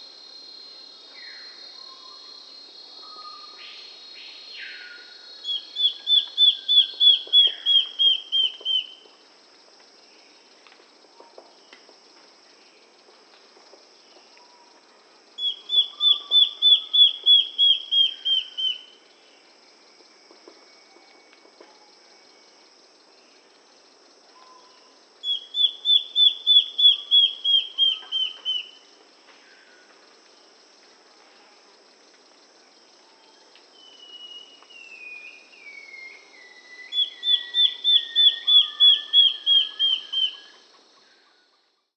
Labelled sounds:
Black-faced Antbird (Myrmoborus myotherinus)
- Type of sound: song